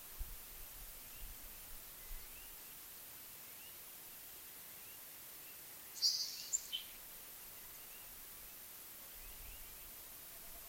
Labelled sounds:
Nelson's Sparrow (Ammospiza nelsoni)
- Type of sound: song